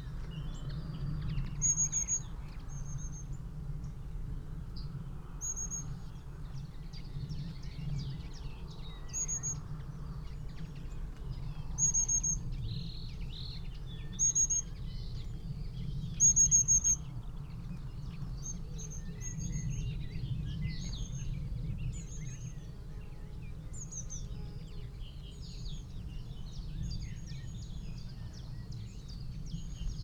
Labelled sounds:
Long-tailed Tit (Aegithalos caudatus)
- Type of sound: call